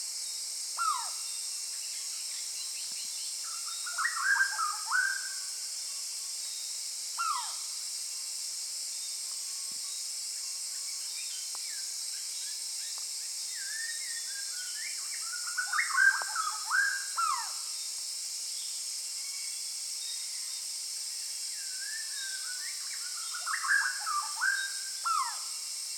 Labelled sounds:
Bornean Banded Pitta (Hydrornis schwaneri)
- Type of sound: call
- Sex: male
- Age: adult
- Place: Gunung Trus Madi, Sabah, Malaysia
- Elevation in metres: 2100
- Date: 2022-09-16 11:20